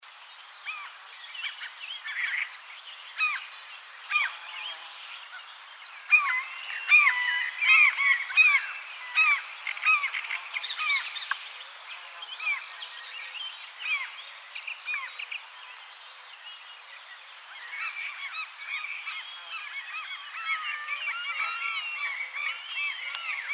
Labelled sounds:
Common Gull (Larus canus)
- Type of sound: duet, flight call
- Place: Nadarzyn, Choszczno County, West Pomeranian Voivodeship, Poland
- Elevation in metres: 40
- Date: 2022-06-24 09:30
- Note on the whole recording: briding birds